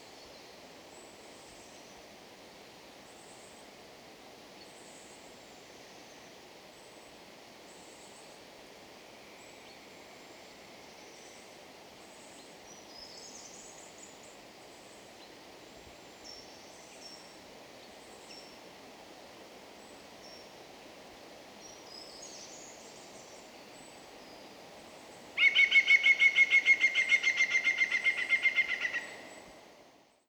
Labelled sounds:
Iberian Green Woodpecker (Picus sharpei)
- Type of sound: song